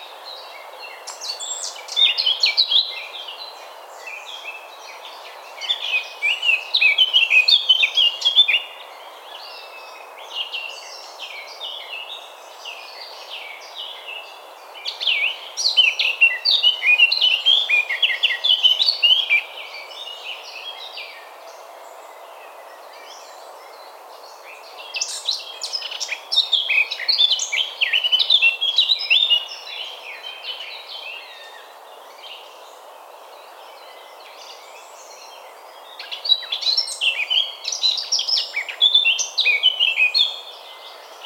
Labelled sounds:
Eurasian Blackcap (Sylvia atricapilla)
- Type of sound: song